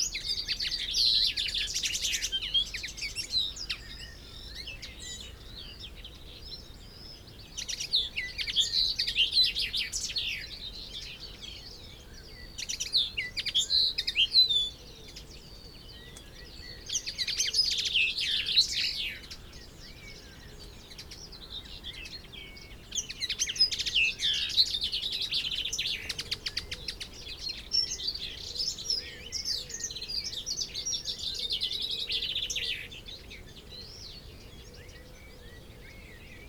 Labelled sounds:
Common Chaffinch (Fringilla coelebs)
- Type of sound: song